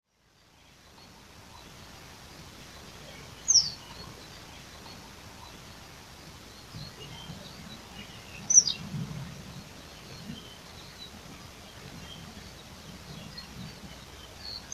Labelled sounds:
Western Yellow Wagtail (Motacilla flava)
- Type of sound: song
- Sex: male
- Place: Orela, Strelcha, Pazardzhik Province, Bulgaria
- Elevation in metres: 550
- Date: 2016-05-22 16:23